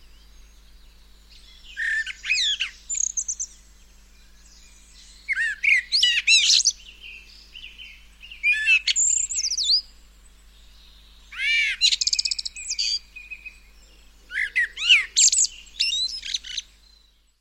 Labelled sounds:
Common Blackbird (Turdus merula)
- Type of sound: Song